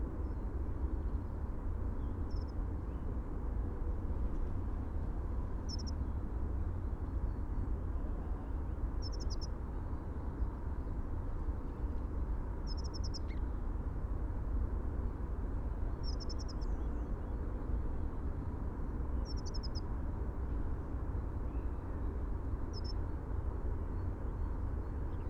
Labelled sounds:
Dunnock (Prunella modularis)